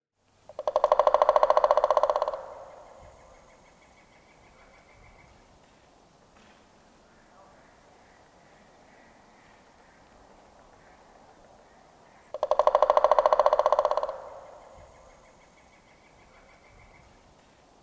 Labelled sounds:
Pileated Woodpecker (Dryocopus pileatus)
- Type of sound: call, drumming
- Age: adult
- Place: Thompson-Nicola P (near Pinantan Lake), Thompson-Nicola, British Columbia, Canada
- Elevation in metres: 750
- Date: 1992-04-03 10:00
- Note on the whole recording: /Users/peterward/Desktop/Two Sennheiser directional microphones with Marantz cassette recorder.pdf Amazing echo from steep valley around Paul Lake